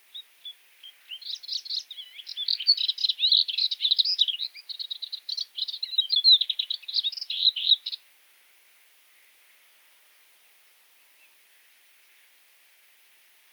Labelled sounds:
Melodious Warbler (Hippolais polyglotta)
- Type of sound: song